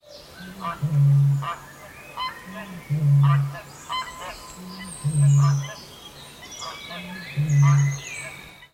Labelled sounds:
Eurasian Bittern (Botaurus stellaris)
- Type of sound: song
- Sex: male
- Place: Gmina Twardogóra (near Droździęcin), Oleśnica County, Lower Silesian Voivodeship, Poland
- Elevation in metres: 120
- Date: 2014-04-06 20:00
- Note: Reduced noise, intervals between vocalizations not shortened; Habitat: ponds